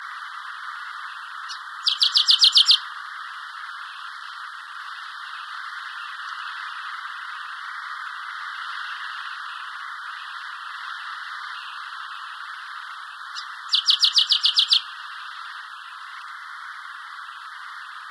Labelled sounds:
Canyon Towhee (Melozone fusca)
- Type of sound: song
- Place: Big Bend National Park, Brewster County, Texas, United States
- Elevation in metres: 2100
- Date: 2002-05-07